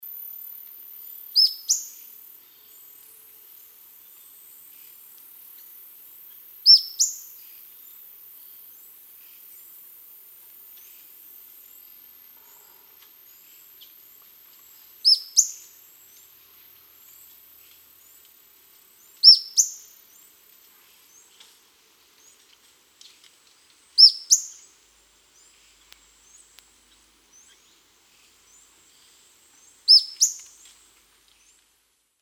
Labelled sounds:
Yellow-olive Flatbill (Tolmomyias sulphurescens)
- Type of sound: call, song
- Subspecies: mixtus
- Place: Serra dos Carajás. Rio Parauapebas, Brazil
- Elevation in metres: 170
- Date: 2002-01-31 10:46
- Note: Várzea / transitional forest. Natural calls of bird in midstory. Below yellow - dusky flammulation on breast - broad based bill with pink mandible - head grey - prominent rictal bristles - reasonably long tail. At Dan Lane's suggestion ssp identified as mixtus from locality and by comparison with comparison with XC83967 and XC4683